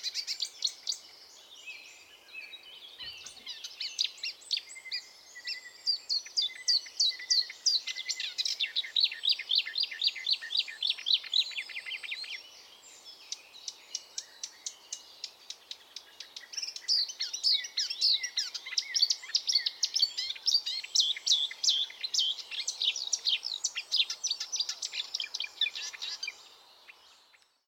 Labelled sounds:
Marsh Warbler (Acrocephalus palustris)
- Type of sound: song